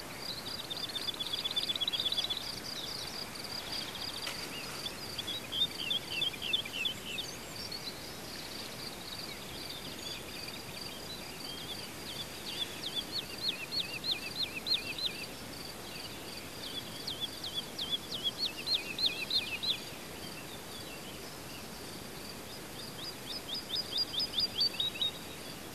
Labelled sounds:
Woodlark (Lullula arborea)
- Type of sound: song